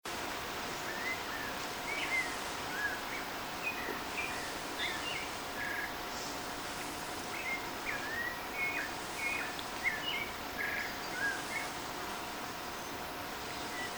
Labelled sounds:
Clay-colored Thrush (Turdus grayi)
- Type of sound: song
- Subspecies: grayi
- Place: Rio Bravo Research Area, Orange Walk Dist., Belize
- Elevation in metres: 100
- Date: 1994-03-02